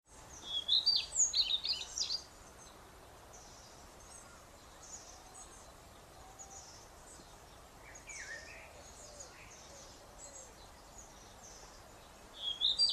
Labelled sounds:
Common Redstart (Phoenicurus phoenicurus)
- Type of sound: song
- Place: Handschuhsheimer Feld, (near Heidelberg), Baden-Württemberg, Germany
- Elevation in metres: 110
- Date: 2019-05-22 17:24